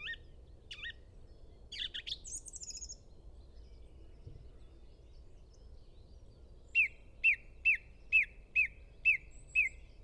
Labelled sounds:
Song Thrush (Turdus philomelos)
- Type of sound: song